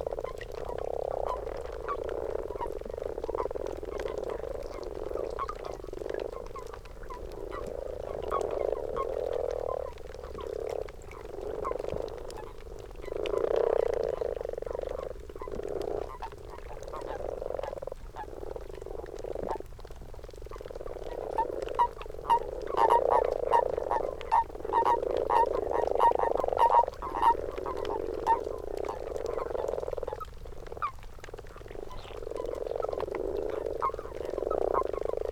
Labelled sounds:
Common Frog (Rana temporaria)
- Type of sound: advertisement call